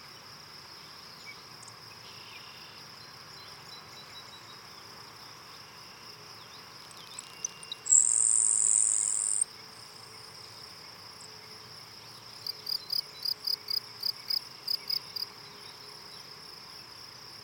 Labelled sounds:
Grasshopper Sparrow (Ammodramus savannarum)